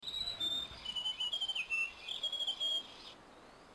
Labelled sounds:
Grey Gerygone (Gerygone igata)
- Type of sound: call
- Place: Auckland, Auckland, Auckland, New Zealand
- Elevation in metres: 10
- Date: 2013-12-01 11:00
- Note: A bird calling from bushes